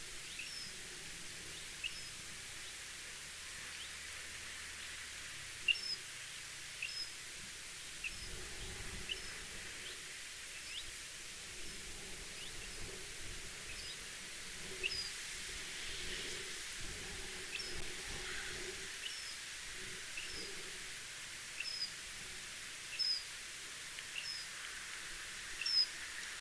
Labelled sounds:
Great Grey Shrike (Lanius excubitor)